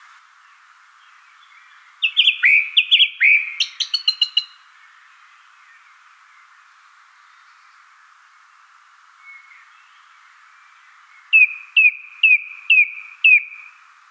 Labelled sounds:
Song Thrush (Turdus philomelos)
- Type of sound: song
- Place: Augsburg, Hugenotten Weg -7brusta.nihol, Germany
- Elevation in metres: 500
- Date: 2016-05-22 05:30